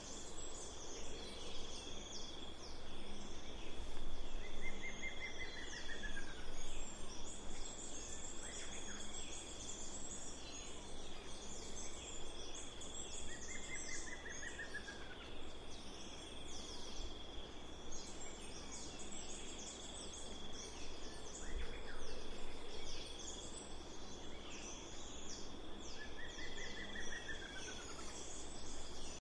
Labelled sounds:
Plain Antvireo (Dysithamnus mentalis)
- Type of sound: song